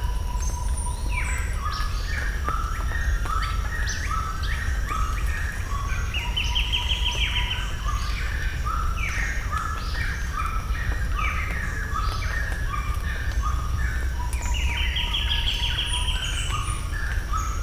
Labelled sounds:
Grey-cowled Wood Rail (Aramides cajaneus)
- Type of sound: song